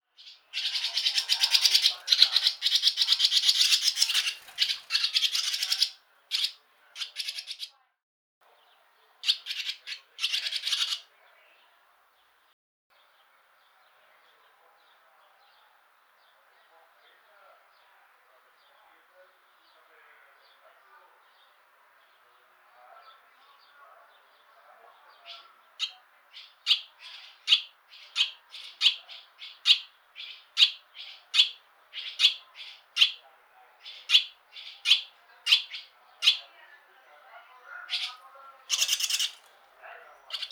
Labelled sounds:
Barn Swallow (Hirundo rustica)
- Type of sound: call
- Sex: female, male
- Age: adult, juvenile
- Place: Comarca Metropolitana de Sevilla (near Coria del Río), Sevilla, Andalucía, Spain
- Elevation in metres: 10
- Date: 2024-04-20 20:00
- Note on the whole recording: A couple around the nest, and ocassionally some of their fledglings